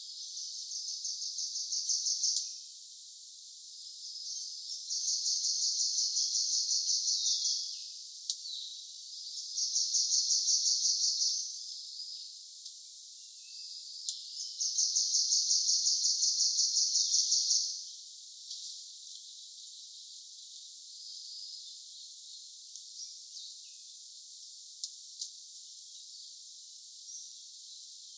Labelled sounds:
Chapin's Apalis (Apalis chapini)
- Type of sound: song
- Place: Dibililo camp, Mafwemiro forest, Mpwapwa, Dodoma Region, Tanzania
- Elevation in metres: 1972
- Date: 2019-06-04 06:35